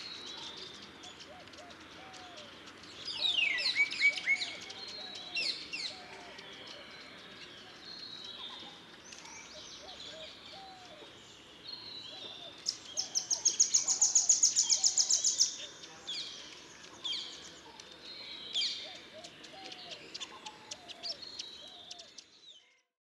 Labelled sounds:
Velvet-fronted Nuthatch (Sitta frontalis)